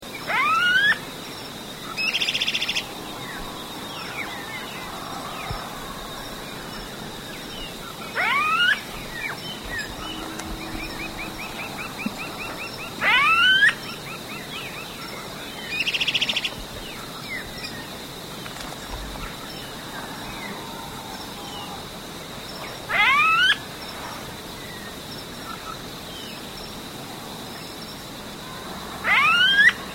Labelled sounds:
Smooth-billed Ani (Crotophaga ani)
- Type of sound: call
- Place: Mora, Santa Cruz, Bolivia
- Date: 1993-05-02 7:00